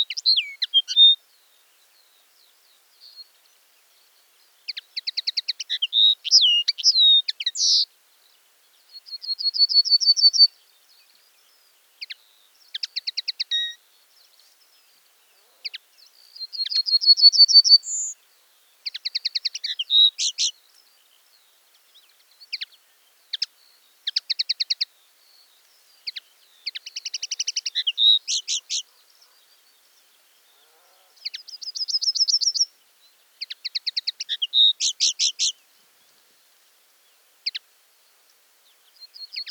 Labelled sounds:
Common Linnet (Linaria cannabina)
- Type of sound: song